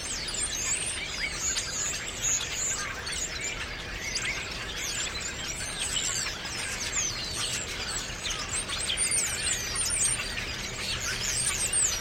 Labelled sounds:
Common Starling (Sturnus vulgaris)
- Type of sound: song